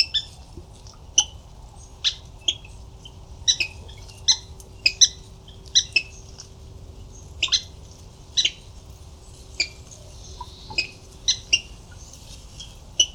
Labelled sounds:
Water Rail (Rallus aquaticus)
- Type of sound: call